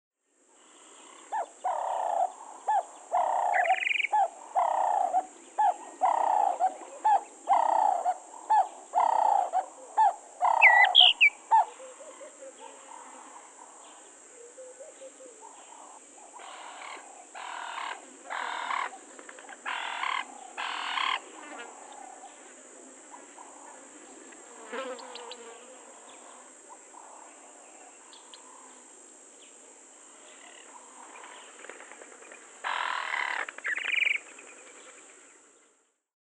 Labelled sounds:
Ring-necked Dove (Streptopelia capicola)
- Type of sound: call, song
- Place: Omaruru area west, Namibia
- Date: 2016-11-11 8:30